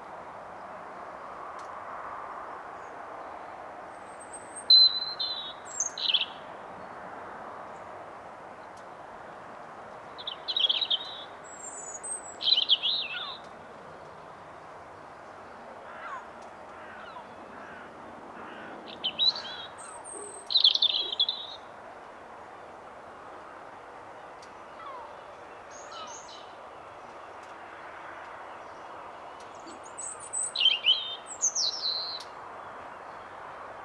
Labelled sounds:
European Robin (Erithacus rubecula)
- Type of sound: song